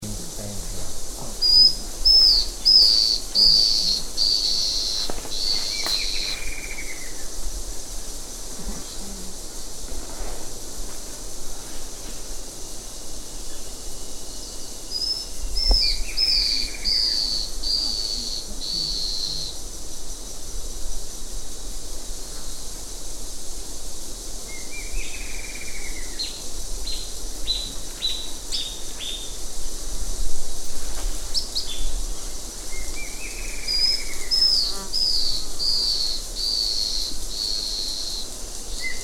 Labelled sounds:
Scaled Antbird (Drymophila squamata)
- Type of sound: call, song
- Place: 4x4 Trail, Reserva Ecológica de Guapiaçu, RJ, Brazil
- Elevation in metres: 190
- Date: 2014-09-08 08:45
- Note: Scaled Antbird also at 0:28 in background, calling